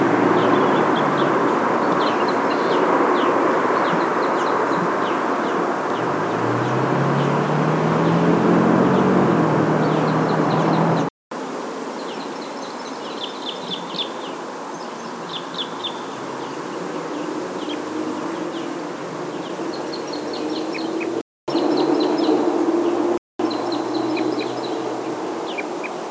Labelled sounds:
Red Crossbill (Loxia curvirostra)
- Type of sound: call, flight call, song
- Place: Charlton Flat, Angeles National Forest, Los Angeles County, California, United States
- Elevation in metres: 1600
- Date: 2019-07-16 19:37
- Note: Song, flight calls, and toop calls from type 2 red crossbills in an area with ponderosa pine, bigcone Douglas-fir, Coulter pine, knobcone pine, and canyon live oak. This area partially burned ten years earlier. Equipment: Sony PCM-M10, Sennheiser ME62, and a Telinga 22 inch parabola hand-held. Edits: I cropped out bad sections of the file distorted by hum due to a weak battery in the K6 power supply, spliced together the remaining good sections of the file, and then normalized it to -3 dB. Loud highway noise from passing vehicles is audible early in the recording. Recorded in slightly windy conditions